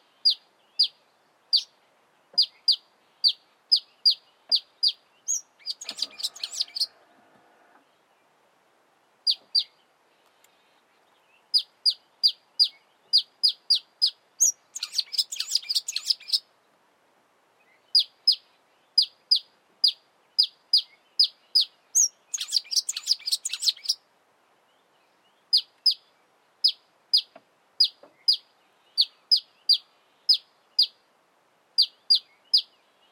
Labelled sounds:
Malachite Sunbird (Nectarinia famosa)